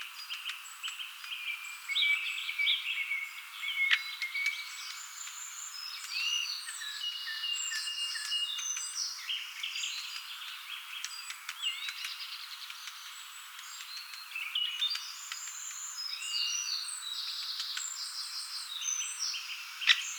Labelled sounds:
Great Spotted Woodpecker (Dendrocopos major)